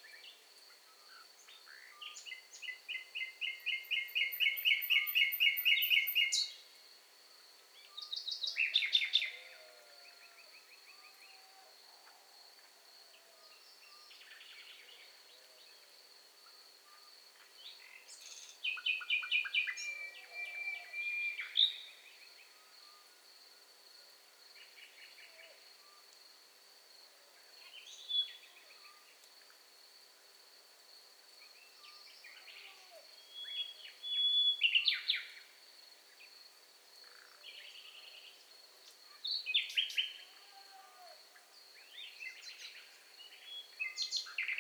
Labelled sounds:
Common Nightingale (Luscinia megarhynchos)